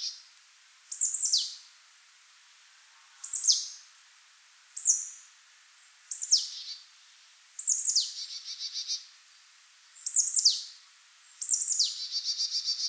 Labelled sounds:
Marsh Tit (Poecile palustris)